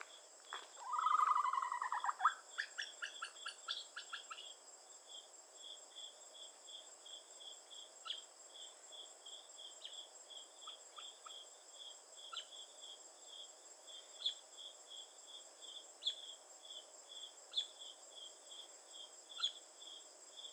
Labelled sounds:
Asian Barred Owlet (Glaucidium cuculoides)
- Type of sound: call
- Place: Mai Po NR, New Territories, Hong Kong, China
- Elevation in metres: 10
- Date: 2021-09-21 18:30
- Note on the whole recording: Perched in tree in wetland reserve. 8dB NR 24dB HP 600Hz